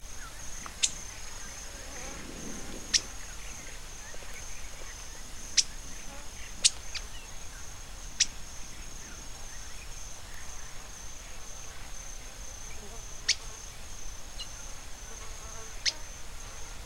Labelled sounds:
Black-faced Tanager (Schistochlamys melanopis)
- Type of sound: call
- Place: Soldier's Monument area, Bolivar, Venezuela
- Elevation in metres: 1200
- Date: 2002-07-25 17:00
- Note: ID certainty 100%. (Archiv. tape 153 side A track 8 seq. A)